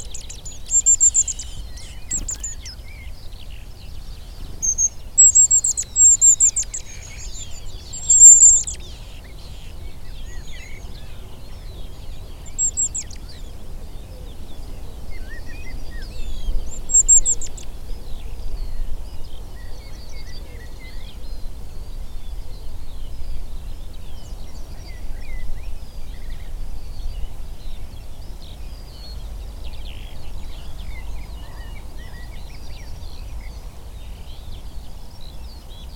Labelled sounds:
Long-tailed Tit (Aegithalos caudatus)